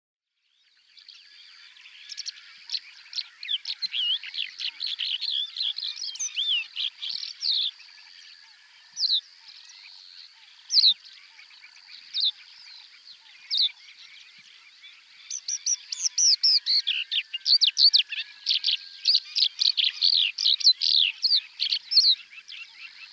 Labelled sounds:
Somali Short-toed Lark (Alaudala somalica)
- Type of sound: call, song
- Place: Liben plain, Ethiopia
- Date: 2015-12-13 8:00
- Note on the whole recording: During long display flight